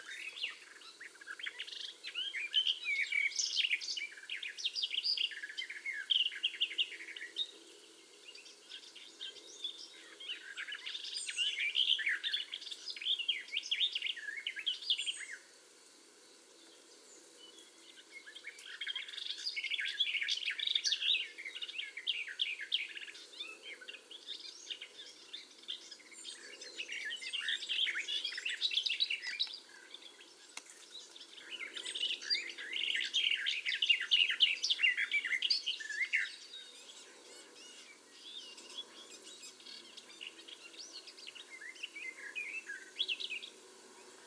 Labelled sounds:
Eurasian Blackcap (Sylvia atricapilla)
- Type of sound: song
- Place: Hermeray, Yvelines, Île-de-France, France
- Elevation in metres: 160
- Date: 2021-06-02 17:00